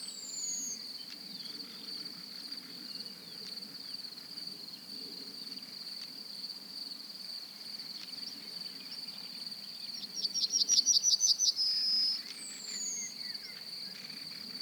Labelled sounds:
Yellowhammer (Emberiza citrinella)
- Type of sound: song